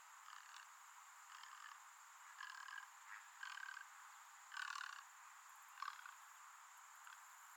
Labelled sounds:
Great Egret (Ardea alba)
- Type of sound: call
- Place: Hawk Rise Sanctuary (near Linden), Union County, New Jersey, United States
- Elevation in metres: 0
- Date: 2022-08-06 08:00